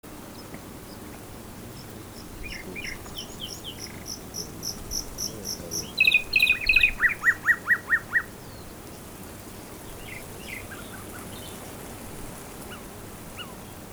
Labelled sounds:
Common Nightingale (Luscinia megarhynchos)
- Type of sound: song
- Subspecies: golzii
- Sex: male
- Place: Kyzyltepa District, Navoiy Province, Uzbekistan
- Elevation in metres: 240
- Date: 2014-05-07 17:00